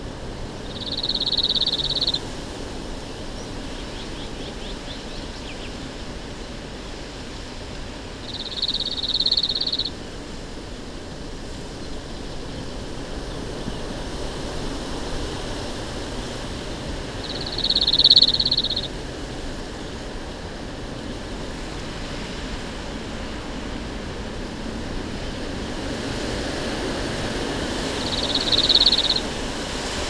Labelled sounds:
Cirl Bunting (Emberiza cirlus)
- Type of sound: song
- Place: Vigneux-de-Bretagne, Loire-Atlantique, Pays de la Loire, France
- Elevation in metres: 80
- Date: 2017-06-05 15:52